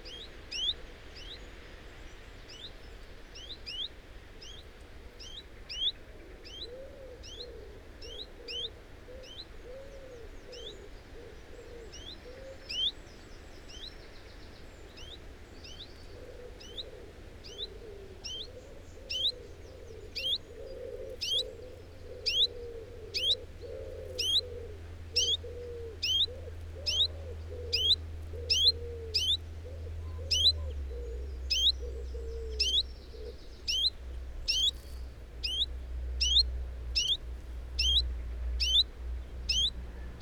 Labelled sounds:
Common Chiffchaff (Phylloscopus collybita)
- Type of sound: call